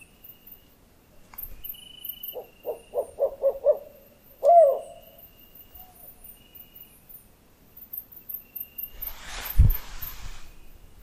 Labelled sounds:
Rufous-banded Owl (Strix albitarsis)